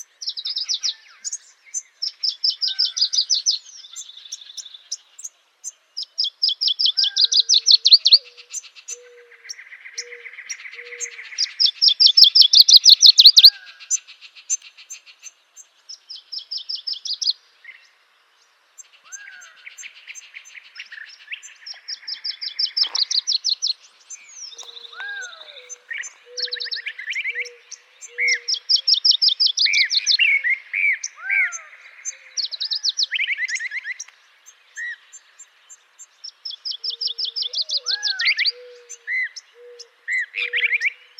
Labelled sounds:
Lucy's Warbler (Leiothlypis luciae)